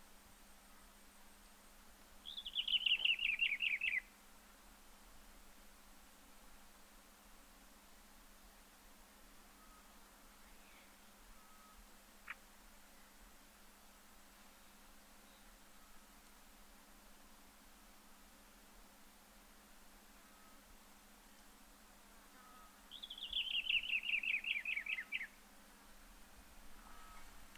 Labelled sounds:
Brown-crowned Tchagra (Tchagra australis)
- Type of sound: song